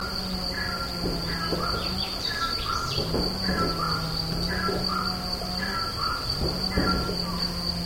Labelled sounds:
Buffy-crowned Wood Partridge (Dendrortyx leucophrys)
- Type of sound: song
- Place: Apaneca, Ahuachapán, Parche de Bosque Las Isabellas, El Salvador
- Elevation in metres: 1100
- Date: 2013-04-06 08:30